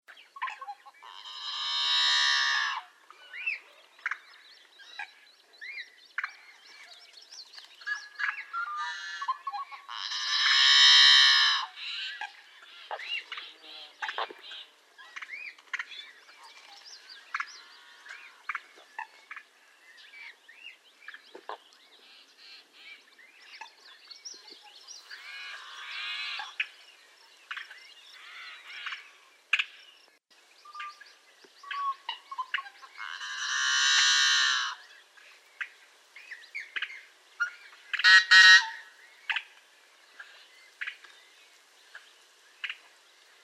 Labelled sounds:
Yellow-headed Blackbird (Xanthocephalus xanthocephalus)
- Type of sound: call, song
- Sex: male
- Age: adult
- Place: Ruby Lake National Wildlife Refuge, Elko County, Nevada, United States
- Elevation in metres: 1800
- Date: 2018-06-10 12:30
- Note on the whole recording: song from two males, closer and farther, with introductory notes on the first two; interval shortened after 0:30 with more with introductory notes